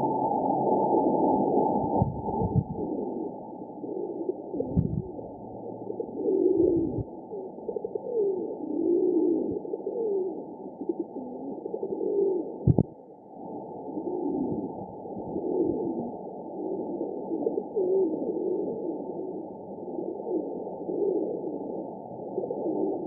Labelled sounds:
Rock Dove (Columba livia)
- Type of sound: call